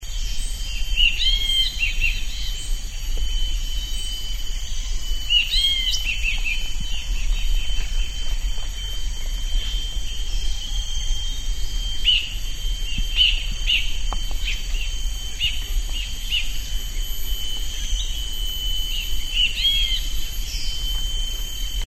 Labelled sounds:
Cinereous Bulbul (Hemixos cinereus)
- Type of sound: call, song
- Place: Johor, Panti Forest Reserve, Ridge Trail, Malaysia
- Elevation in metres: 43
- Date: 2010-10-25 09:21
- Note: Cinereous Bulbul, here included because of lack of recordings in XC